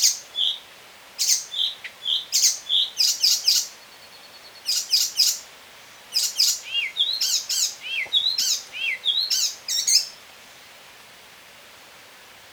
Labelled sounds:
Icterine Warbler (Hippolais icterina)
- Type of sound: song